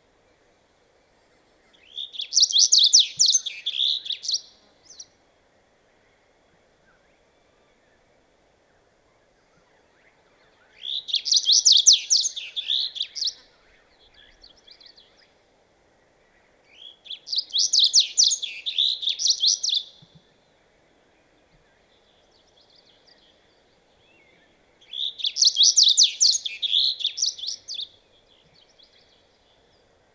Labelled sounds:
Striolated Bunting (Emberiza striolata)
- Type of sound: song